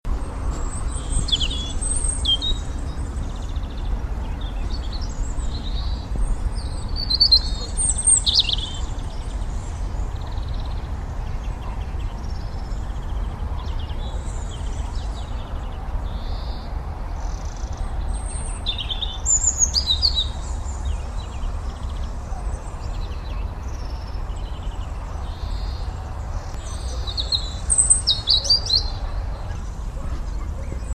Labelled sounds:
European Robin (Erithacus rubecula)
- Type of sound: song
- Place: Parque de Lazer do Castelinho (near Vila Nova de Cerveira), Vila Nova de Cerveira, Viana do Castelo, Portugal
- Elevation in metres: 0
- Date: 2018-04-21 09:21